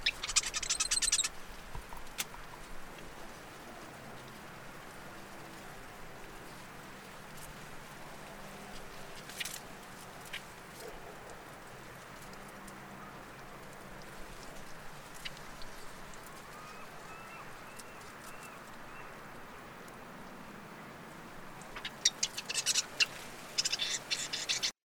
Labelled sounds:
Marsh Wren (Cistothorus palustris)